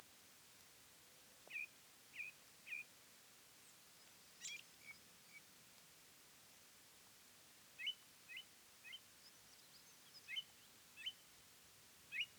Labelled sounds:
Ring Ouzel (Turdus torquatus)
- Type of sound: song
- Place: Ribagorza, Huesca, Aragón, Spain
- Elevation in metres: 1800
- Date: 2015-04-03 09:00